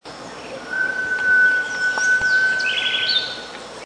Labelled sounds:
Brazilian Tinamou (Crypturellus strigulosus)
- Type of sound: song
- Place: Parque Dois Irmãos, Recife, Pernambuco, Brazil
- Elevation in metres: 60
- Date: 2006-10-28 9:32